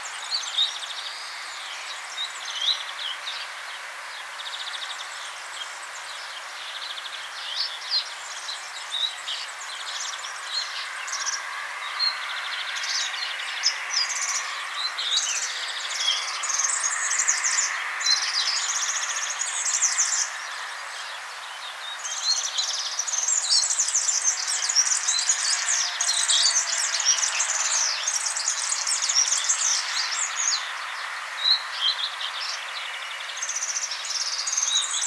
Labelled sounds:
Common Redstart (Phoenicurus phoenicurus)
- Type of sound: song